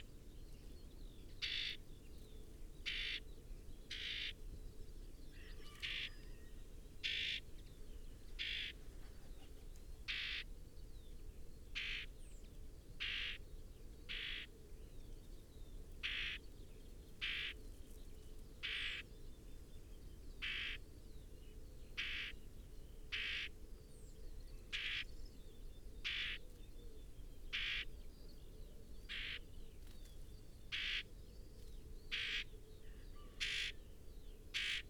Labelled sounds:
Common Whitethroat (Curruca communis)
- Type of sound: call